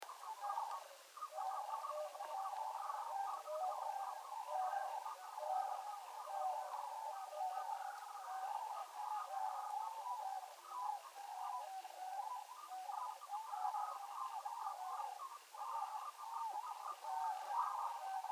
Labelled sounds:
Sandhill Crane (Antigone canadensis)
- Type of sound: call
- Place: Whitewater Draw WA, near McNeal, Cochise Co, Arizona, United States
- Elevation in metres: 1200
- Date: 2020-03-15 03:01
- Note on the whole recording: calls from distant roost during the night